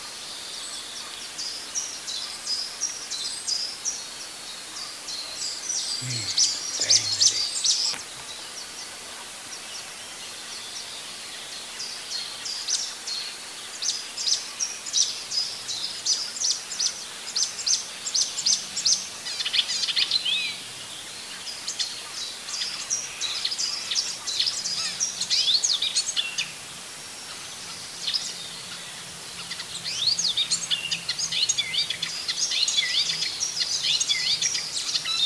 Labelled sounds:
Icterine Warbler (Hippolais icterina)